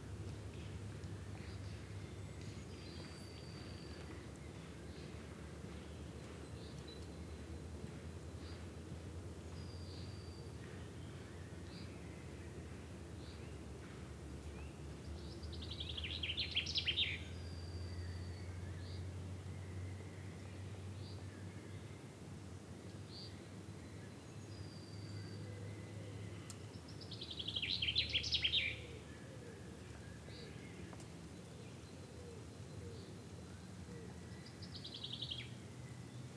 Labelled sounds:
Common Chaffinch (Fringilla coelebs)
- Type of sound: song